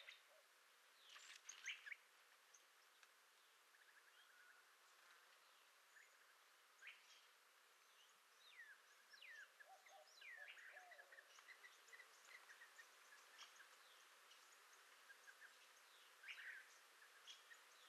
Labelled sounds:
Northern Cardinal (Cardinalis cardinalis)